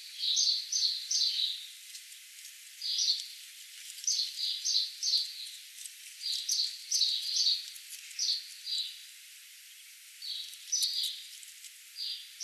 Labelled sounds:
House Sparrow (Passer domesticus)
- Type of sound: song